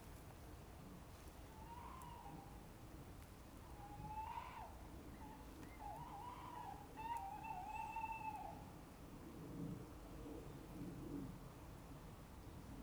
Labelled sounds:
Tawny Owl (Strix aluco)
- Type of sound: song
- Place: Baden-Württemberg (near Aichtal), Stuttgart, Baden-Württemberg, Germany
- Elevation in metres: 360
- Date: 2018-03-04 19:00